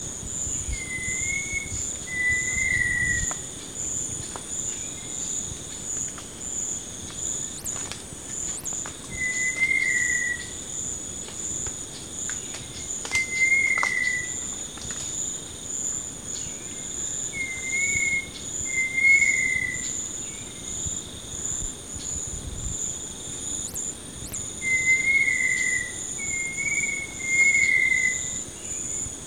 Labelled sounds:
Little Tinamou (Crypturellus soui)
- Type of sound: song
- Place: La Selva CR, Heredia, Costa Rica
- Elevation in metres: 0
- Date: 1991-12-25 08:00
- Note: ID certainty 100%. (Archiv. tape 21 side A track 52 seq. A)